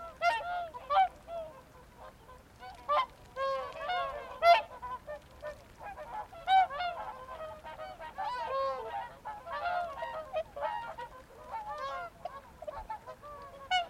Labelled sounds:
Whooper Swan (Cygnus cygnus)